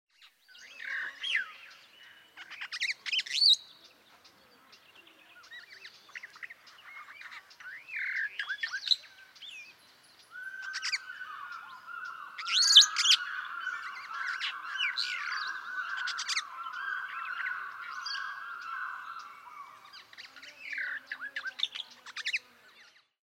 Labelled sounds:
Rüppell's Starling (Lamprotornis purpuroptera)
- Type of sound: song
- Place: Lake Awassa, Ethiopia
- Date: 2015-12-17 11:00